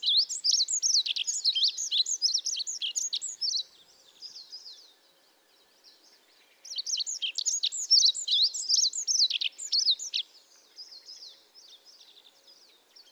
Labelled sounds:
Olive-backed Pipit (Anthus hodgsoni)
- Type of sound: song